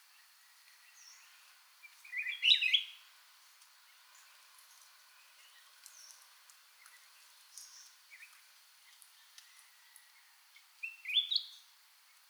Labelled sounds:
Black-crested Bulbul (Rubigula flaviventris)
- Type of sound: song
- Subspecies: vantynei
- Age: adult
- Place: Doi Sa Ngo, Chiang Saen District, Chiang Rai, Thailand
- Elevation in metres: 550
- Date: 2021-12-26 08:30